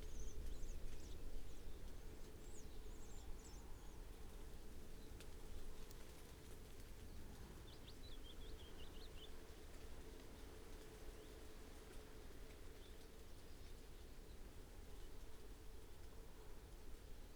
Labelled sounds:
Willow Warbler (Phylloscopus trochilus)